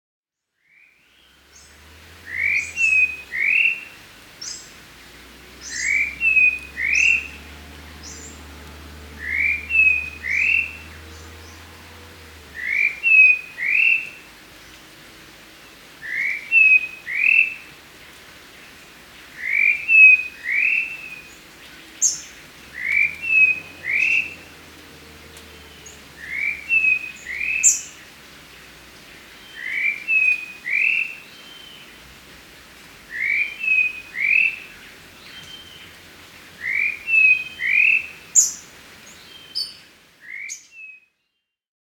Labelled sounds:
Mountain Mouse-warbler (Origma robusta)
- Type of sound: song
- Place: Enga Province; Kumul Lodge, Papua New Guinea
- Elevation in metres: 2800
- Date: 2012-07-24 08:30